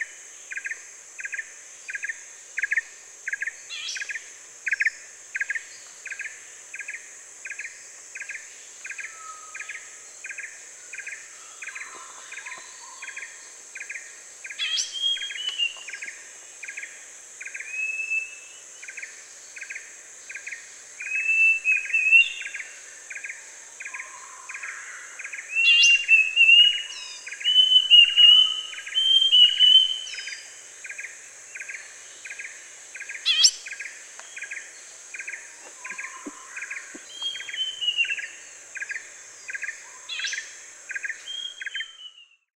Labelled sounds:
Finsch's Bulbul (Iole finschii)
- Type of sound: call